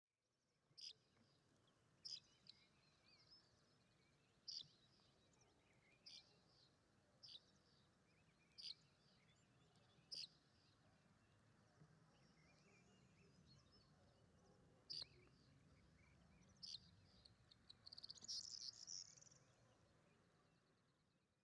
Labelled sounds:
Corn Bunting (Emberiza calandra)
- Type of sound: call, song, subsong
- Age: adult
- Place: Albarca, Priorat, Catalunya, Spain
- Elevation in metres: 800
- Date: 2023-03-19 10:30